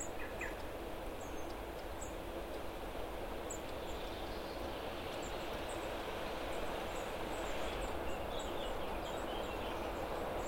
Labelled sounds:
Long-tailed Tit (Aegithalos caudatus)
- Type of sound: call